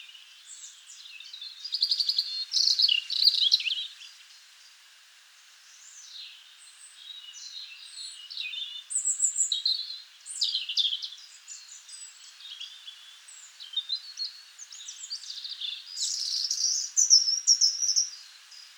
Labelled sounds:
European Robin (Erithacus rubecula)
- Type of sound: song
- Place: 1 rue de l'étang Réminiac, Morbihan, Bretagne, France
- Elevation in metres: 90
- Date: 2022-04-23 16:00